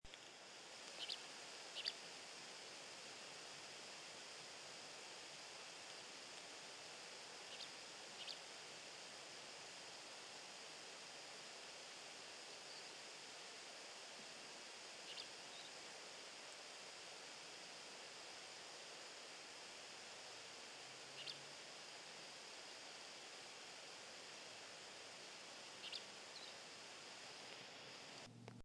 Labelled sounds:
American Grey Flycatcher (Empidonax wrightii)
- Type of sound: song
- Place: Utah (near Delta), Millard County, Utah, United States
- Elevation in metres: 2300
- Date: 2017-05-07 08:00
- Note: Hard to hear on the recording, but there was occasionally a slur of high pitched notes that woul follow the two note chorus. The bird was an empid